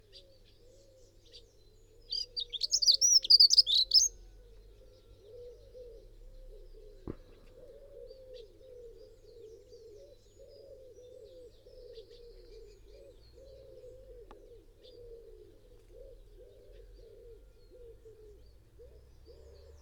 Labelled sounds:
Dunnock (Prunella modularis)
- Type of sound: song
- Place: Ryedale District (near Helperthorpe), North Yorkshire, England, United Kingdom
- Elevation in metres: 80
- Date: 2016-07-19 05:12